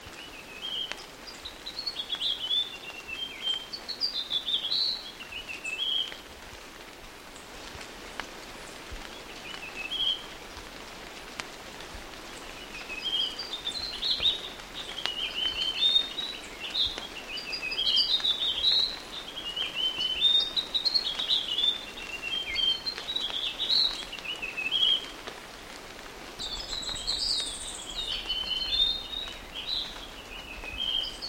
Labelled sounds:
Russet-crowned Warbler (Myiothlypis coronata)